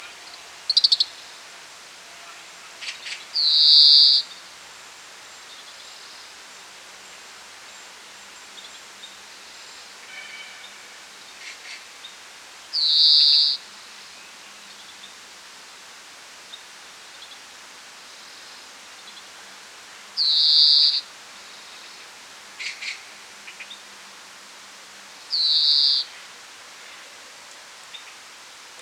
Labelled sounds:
Grey-capped Greenfinch (Chloris sinica)
- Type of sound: song
- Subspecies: sinica
- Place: 园博园, Beijing, Beijing, China
- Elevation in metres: 70
- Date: 2023-04-02 15:51
- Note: singing at the top of the tree